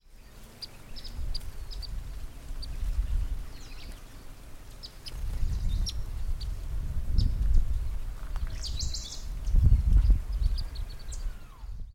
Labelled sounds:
African Silverbill (Euodice cantans)
- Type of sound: call
- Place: Ayn Hamran, Dhofar, Oman
- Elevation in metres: 90
- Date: 2018-12-03 12:30